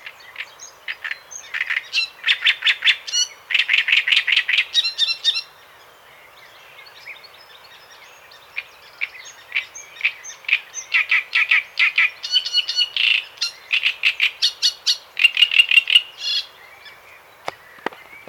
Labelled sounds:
Great Reed Warbler (Acrocephalus arundinaceus)
- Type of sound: song